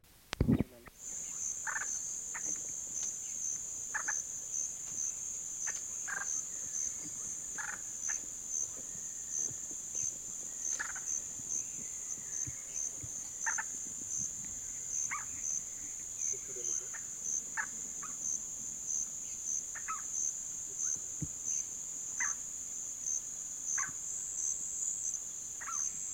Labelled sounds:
Jet Antbird (Cercomacra nigricans)
- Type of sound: call, song
- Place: Huila, San Agustin, Colombia
- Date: 1990-12-17